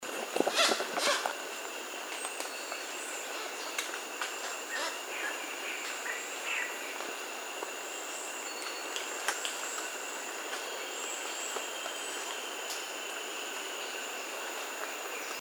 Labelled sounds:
Guianan Cock-of-the-rock (Rupicola rupicola)
- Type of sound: call
- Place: Voltzberg, Raleighvallen National Park, Suriname
- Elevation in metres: 170
- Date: 2011-03-09 10:30